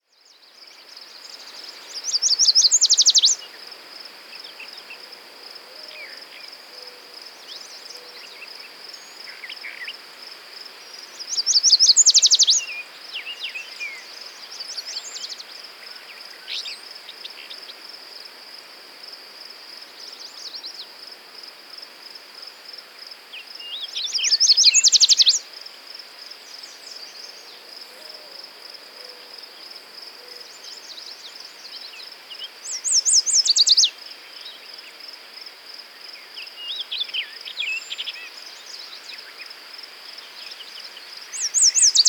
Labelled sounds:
American Yellow Warbler (Setophaga aestiva)
- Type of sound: song
- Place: Grey Cloud Dunes SNA, Washington, Minnesota, United States
- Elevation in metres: 220
- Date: 2011-06-18 07:58
- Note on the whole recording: same individual as XC81302